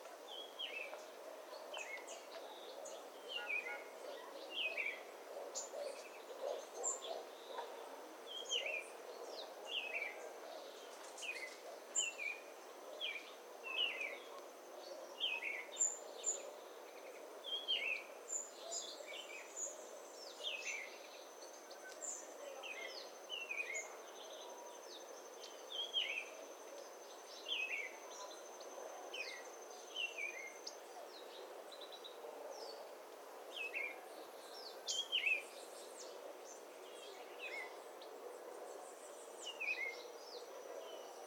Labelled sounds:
Buff-throated Saltator (Saltator maximus)
- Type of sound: call, song
- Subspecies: maximus
- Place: Pichincha: Mindo 1275 m, Ecuador
- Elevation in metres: 1300
- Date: 2023-10-07 09:00
- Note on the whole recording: last note when saltator flies away